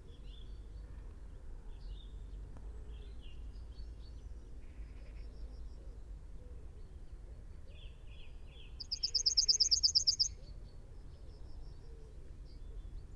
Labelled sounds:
Yellowhammer (Emberiza citrinella)
- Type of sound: song